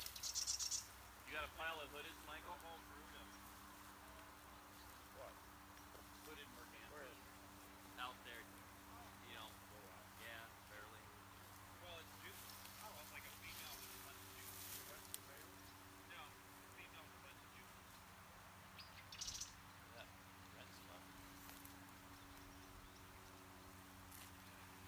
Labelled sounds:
Marsh Wren (Cistothorus palustris)
- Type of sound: song
- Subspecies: browningi
- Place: Coupeville, Island County, Washington, United States
- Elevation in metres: 30
- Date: 2016-08-01 11:00
- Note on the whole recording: Random background commentary by Michael O'Brien